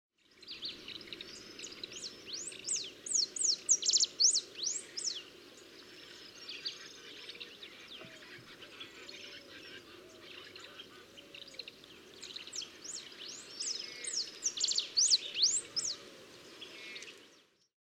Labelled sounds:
Ringed Warbling Finch (Microspingus torquatus)
- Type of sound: song
- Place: North-east of Taco Pozo, Chaco, Argentina
- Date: 2013-10-23 09:00